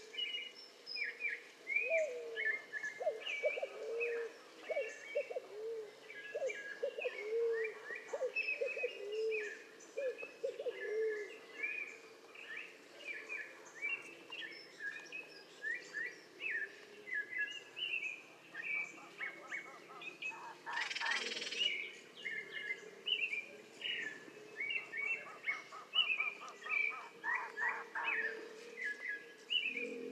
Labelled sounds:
White-throated Thrush (Turdus assimilis)
- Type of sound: song